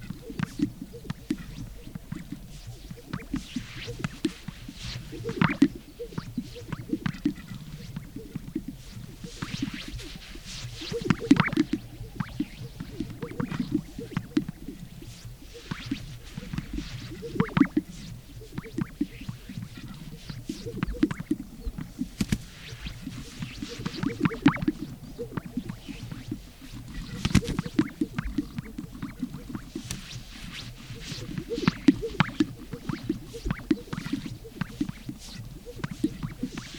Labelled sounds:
Sage Grouse (Centrocercus urophasianus)
- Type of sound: song